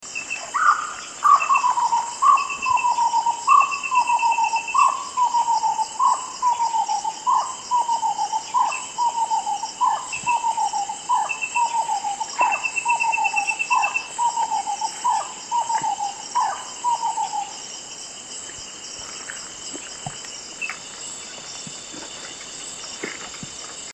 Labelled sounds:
Latham's Francolin (Peliperdix lathami)
- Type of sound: song
- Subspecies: lathami
- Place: Nsuta Forest, Ghana
- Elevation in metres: 60
- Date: 2016-04-12